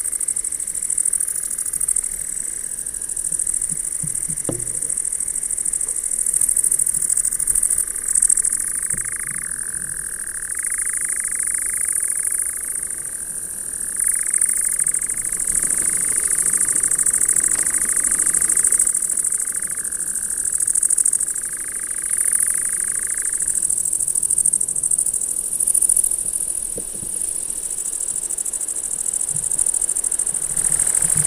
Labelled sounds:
European Nightjar (Caprimulgus europaeus)
- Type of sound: song